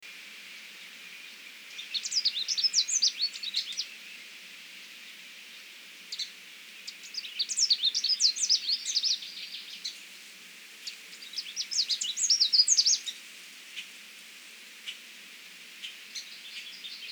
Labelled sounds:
Canada Warbler (Cardellina canadensis)
- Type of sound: call, song
- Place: Elsen's Hill, DuPage County, Illinois, United States
- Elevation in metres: 240
- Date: 2017-05-19 08:24